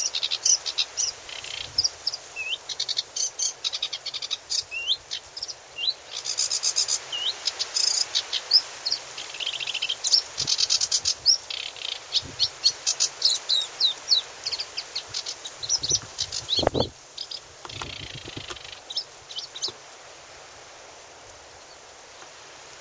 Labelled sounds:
Sedge Warbler (Acrocephalus schoenobaenus)
- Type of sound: song